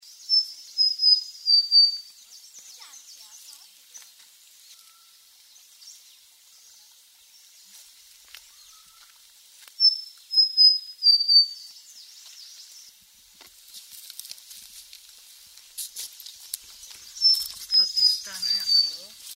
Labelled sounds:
Large-billed Leaf Warbler (Phylloscopus magnirostris)
- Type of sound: song
- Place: Mandala Road, India
- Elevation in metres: 3200
- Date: 2017-04-26 10:00